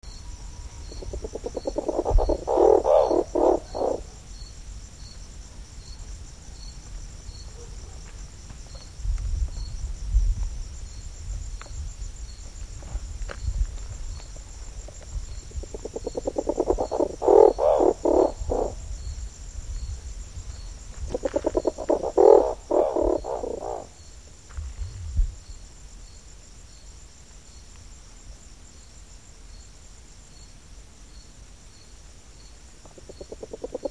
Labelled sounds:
Chaco Owl (Strix chacoensis)
- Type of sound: song
- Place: San José de las Salinas, Córdoba, Argentina
- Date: 1997-09-19 21:00
- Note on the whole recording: A pair. A fairly long time after playback. Near town, along the road to the saltflats